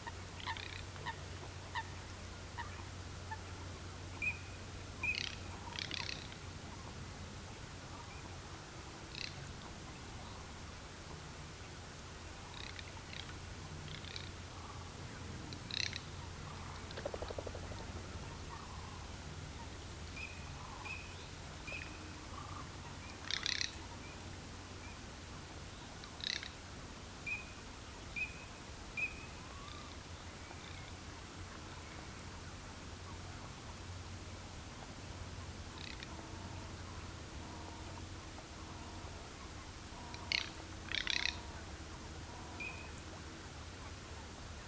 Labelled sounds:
Garganey (Spatula querquedula)
- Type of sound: flight call